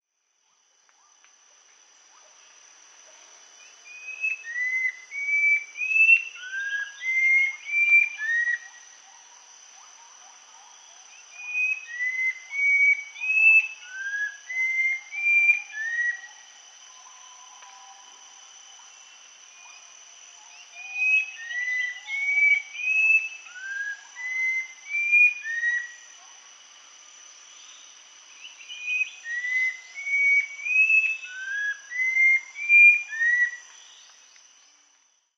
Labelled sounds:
Rufous-crowned Babbler (Malacopteron magnum)
- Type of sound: song
- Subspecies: magnum
- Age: adult
- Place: Mersing (near Jementah), Johor, Malaysia
- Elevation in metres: 50
- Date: 2017-06-25 08:00